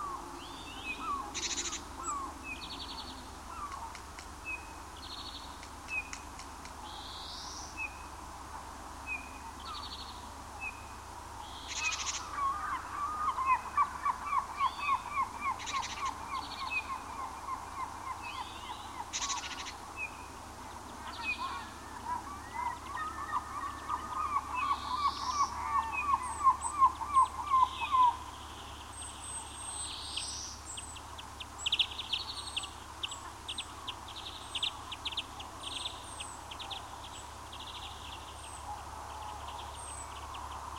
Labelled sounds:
Eurasian Bullfinch (Pyrrhula pyrrhula)
- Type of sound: dawn chorus